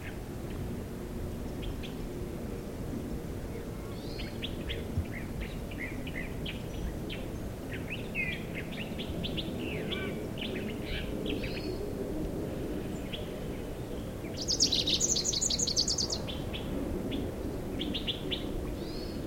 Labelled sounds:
Rufous-crowned Sparrow (Aimophila ruficeps)
- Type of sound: song